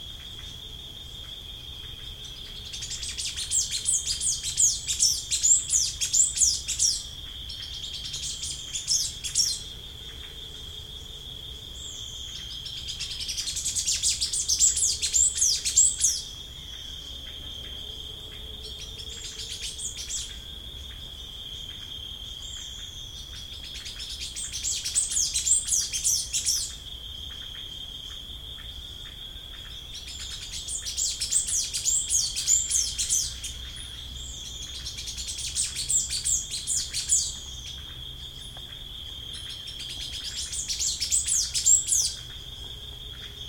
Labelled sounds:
Oleaginous Hemispingus (Sphenopsis frontalis)
- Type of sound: song
- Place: San Antonio Del Tequendama, Cundinamarca, Colombia
- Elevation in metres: 2200
- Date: 2019-08-28 06:10